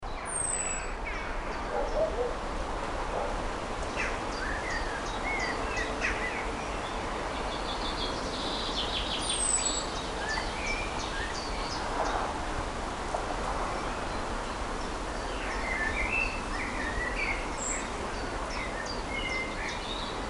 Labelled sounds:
Common Blackbird (Turdus merula)
- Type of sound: alarm call, call, calls near nest with juveniles
- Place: Munte, Torrekensstraat Belgium, Belgium
- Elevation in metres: 30
- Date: 2016-06-12 15:29